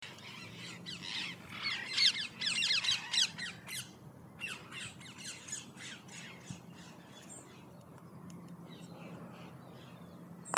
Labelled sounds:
Rose-ringed Parakeet (Psittacula krameri)
- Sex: female, male
- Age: adult
- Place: Great Britain (near London), Greater London, England, United Kingdom
- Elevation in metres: 0
- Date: 2021-05-12 09:33